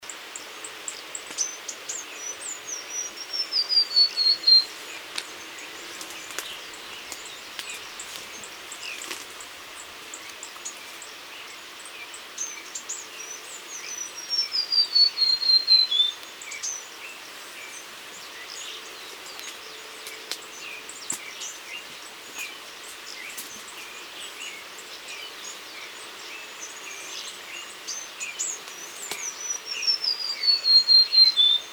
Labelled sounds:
White-rimmed Warbler (Myiothlypis leucoblephara)
- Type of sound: call, song
- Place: Morro da Igreja, Urubici, Santa Catarina, Brazil
- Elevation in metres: 1600
- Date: 2002-11-28 11:56